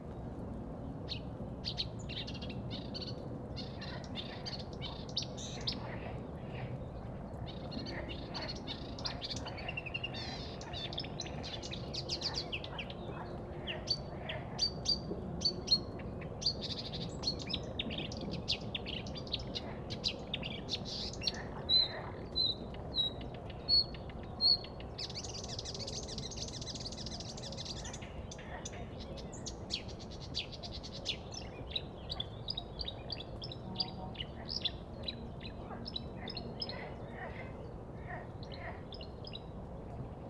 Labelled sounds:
Marsh Warbler (Acrocephalus palustris)
- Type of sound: song
- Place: Rozvadiv, Mykolaivs'kyi district, L'vivs'ka oblast, Ukraine
- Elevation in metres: 240
- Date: 2023-06-08 18:30